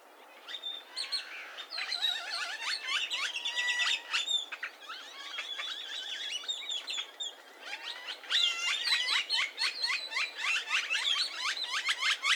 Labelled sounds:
Great-tailed Grackle (Quiscalus mexicanus)